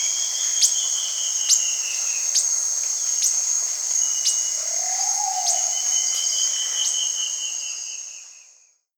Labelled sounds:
White-bearded Hermit (Phaethornis hispidus)
- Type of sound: flight call
- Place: Sani Lodge, Sucumbíos, Ecuador
- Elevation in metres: 240
- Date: 2019-05-17 09:00